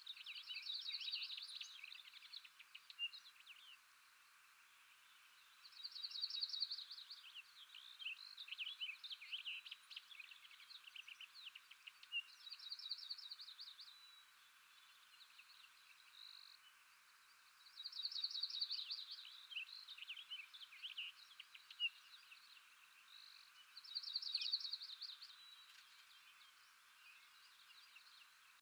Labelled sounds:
Cassin's Finch (Haemorhous cassinii)